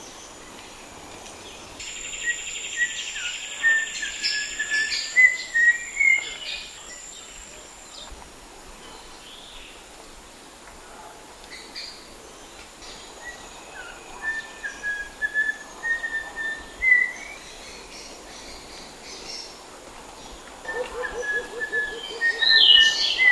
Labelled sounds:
Cinnamon-tailed Fantail (Rhipidura fuscorufa)
- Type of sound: song
- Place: Babar, Maluku, Indonesia
- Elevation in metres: 50
- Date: 2014-10-18 09:30